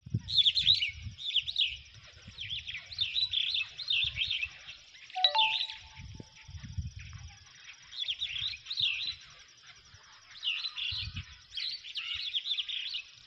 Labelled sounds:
Superb Starling (Lamprotornis superbus)
- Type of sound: song
- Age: adult
- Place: Mandegee farm, oloitoktok, Kenya
- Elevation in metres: 1500
- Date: 2020-10-28 17:29